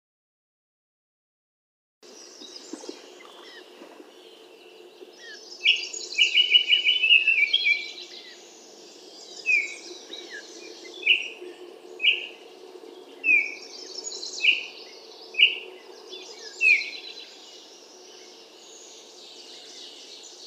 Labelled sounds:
Baltimore Oriole (Icterus galbula)
- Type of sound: song
- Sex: male
- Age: adult
- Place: Hill Higher State Forest (near Panama), Chautauqua County, New York, United States
- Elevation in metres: 500
- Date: 2023-05-12 09:00
- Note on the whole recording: Light Noise Reduction Used. High Pass Filter Used at 250 hZ, Normalized to -3dB. Background Species: